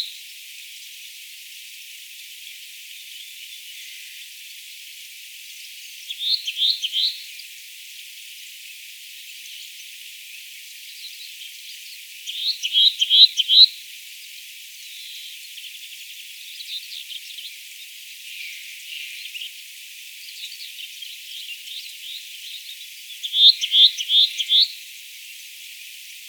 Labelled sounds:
Sombre Tit (Poecile lugubris)
- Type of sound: song